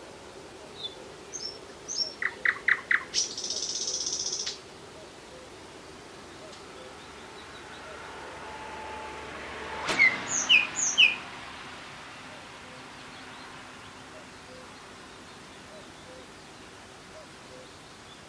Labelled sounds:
Thrush Nightingale (Luscinia luscinia)
- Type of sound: song